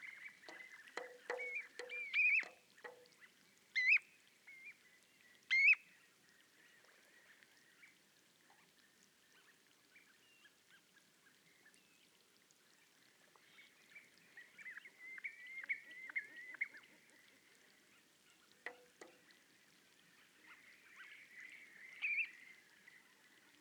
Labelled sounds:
Common Ringed Plover (Charadrius hiaticula)